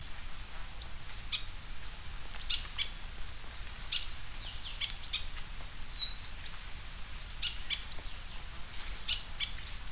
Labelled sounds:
Blue-naped Chlorophonia (Chlorophonia cyanea)
- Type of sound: call
- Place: Guaramacal NP, Trujillo 1600 -, Venezuela
- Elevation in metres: 3000
- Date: 1992-10-11